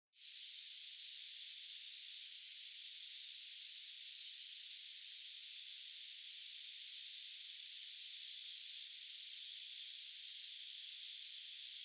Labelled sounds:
Blue-necked Tanager (Stilpnia cyanicollis)
- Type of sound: begging call, call, song
- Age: adult, juvenile
- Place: El Eden del Combeima, Ibagué, Tolima, Colombia
- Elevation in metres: 1600
- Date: 2022-11-19 17:06
- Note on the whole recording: Se usaron varios filtros para reducir el ruido ambiental. Adulto moviéndose en el follaje de arboles dispersos en pastizal junto con juvenil, quien emite sonidos de suplica para ser alimentado por el adulto. Se observo al adulto comer guayaba madura y luego regurgitar al juvenil